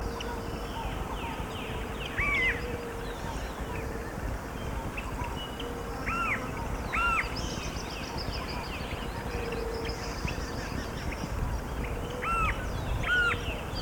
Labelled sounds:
Black-crested Antshrike (Sakesphorus canadensis)
- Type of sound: call
- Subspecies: pulchellus
- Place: Foothills of Serrania de San Luis, Falcon, Venezuela
- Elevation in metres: 50
- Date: 1997-07-06 07:00
- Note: ID certainty 100%. (Archiv. tape 61 side A track 7 seq. A)